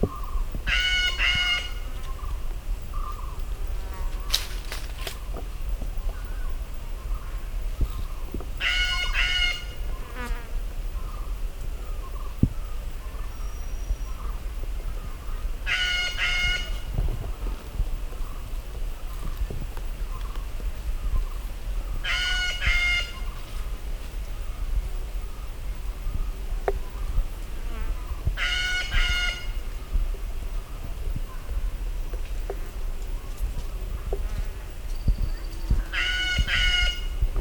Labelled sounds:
White-bellied Treepie (Dendrocitta leucogastra)
- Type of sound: call
- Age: adult
- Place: Thalapuzha Poyil, India
- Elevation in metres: 750
- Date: 2023-03-05 18:28
- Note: From a small tree